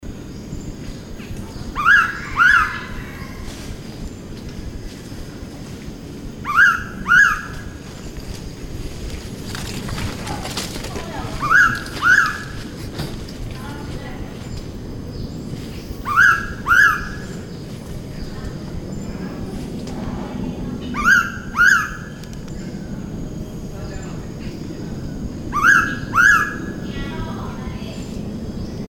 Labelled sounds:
Mangrove Pitta (Pitta megarhyncha)
- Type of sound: call
- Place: Pulau Ubin, Singapore
- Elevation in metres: 0
- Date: 2019-07-07 10:00